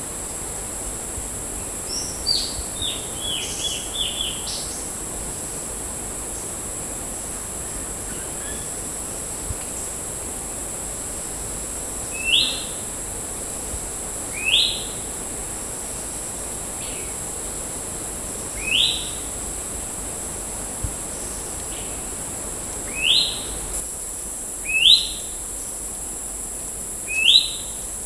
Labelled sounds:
Ferruginous Babbler (Pellorneum bicolor)
- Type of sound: call, song
- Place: Kinabatangan Jungle Camp, Lower Kinabatangan River, Sabah, Borneo, Malaysia
- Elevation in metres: 200
- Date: 2009-08-06
- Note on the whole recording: A close bird seen well doing adjitated song then single note song with some calls in between. Along the trail at the back of the grounds